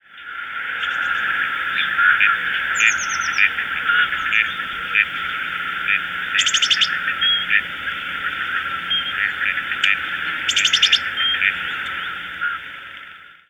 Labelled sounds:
Gadwall (Mareca strepera)
- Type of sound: flight call
- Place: Skals, Viborg Municipality, Central Denmark Region, Denmark
- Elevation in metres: 0
- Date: 2022-08-14 07:30
- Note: Small flock of birds circling in at some distance to land on water. Call freq isolated through EQ